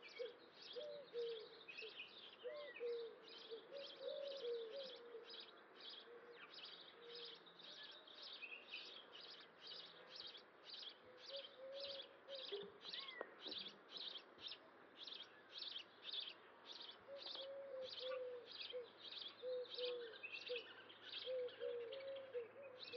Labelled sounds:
Eurasian Collared Dove (Streptopelia decaocto)